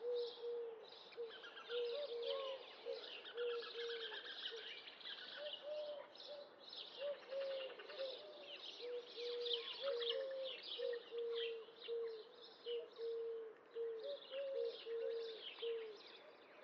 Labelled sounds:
Eurasian Collared Dove (Streptopelia decaocto)